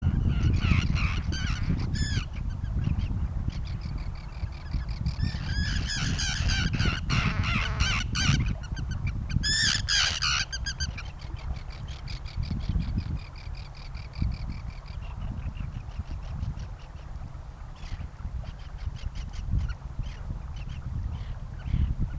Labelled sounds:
Common Tern (Sterna hirundo)
- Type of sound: flight call
- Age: adult
- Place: Tonya Avangardnaya, Kamyzyaksky District, Astrakhan Oblast, Russian Federation
- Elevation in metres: -30
- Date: 2023-09-09 08:00